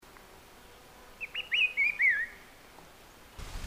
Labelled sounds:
Brown-capped Laughingthrush (Trochalopteron austeni)
- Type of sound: song
- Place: Mount Victoria, Myanmar
- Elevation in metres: 2500
- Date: 2011-01-15 10:00